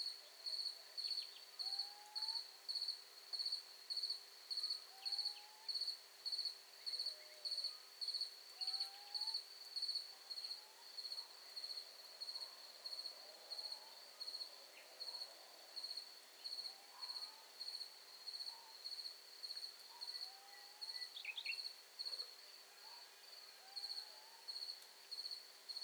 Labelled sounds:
Common Nightingale (Luscinia megarhynchos)